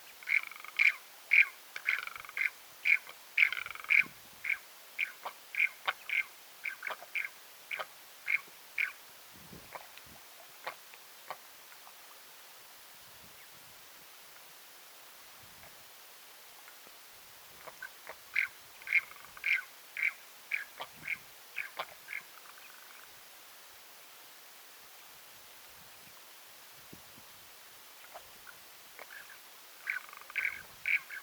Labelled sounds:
Flying Steamer Duck (Tachyeres patachonicus)
- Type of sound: call